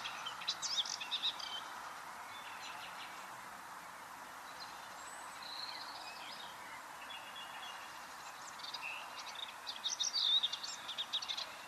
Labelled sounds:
Melodious Warbler (Hippolais polyglotta)